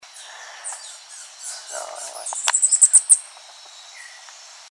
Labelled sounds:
White-tipped Sicklebill (Eutoxeres aquila)
- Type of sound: flight call
- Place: 2.7km E Alto Tambo, Esmeraldas, Ecuador
- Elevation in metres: 890
- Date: 1997-07-29 06:20
- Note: Natural flight call of a visually-confirmed individual; flying and perching about 3m up. Perched upside-down while foraging on flower cluster, then gave this vocalization as it departed